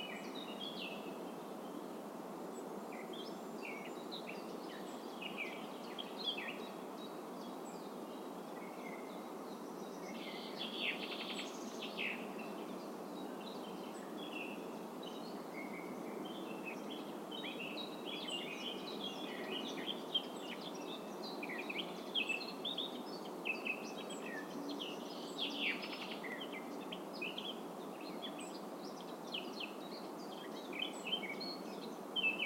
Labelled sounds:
Eurasian Blackcap (Sylvia atricapilla)
- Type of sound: song